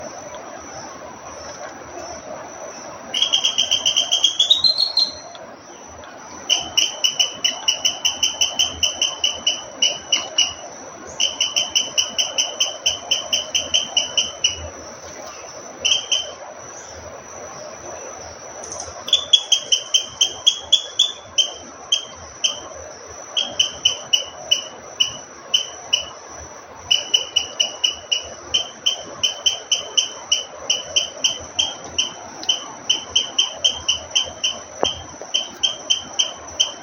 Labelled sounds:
Scale-crested Pygmy Tyrant (Lophotriccus pileatus)
- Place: Cali, Valle del Cauca, Colombia
- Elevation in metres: 1700
- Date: 2023-04-09 09:00
- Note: the recording was edited